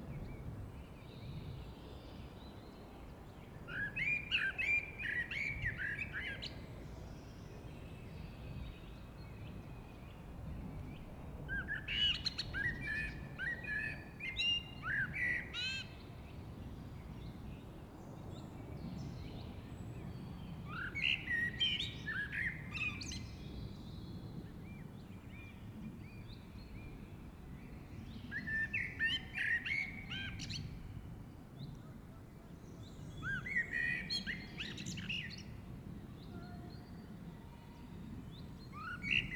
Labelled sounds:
Common Blackbird (Turdus merula)
- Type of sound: song